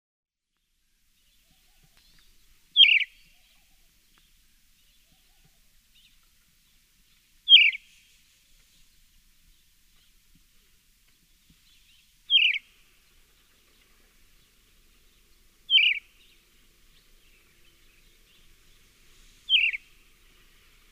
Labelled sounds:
Blackstart (Oenanthe melanura)
- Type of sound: song
- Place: Oman, Mudayy
- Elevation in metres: 550
- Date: 2023-01-24 08:00